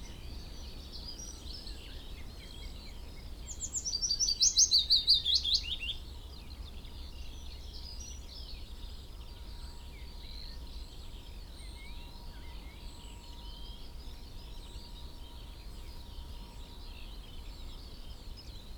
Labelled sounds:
Willow Warbler (Phylloscopus trochilus)
- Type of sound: song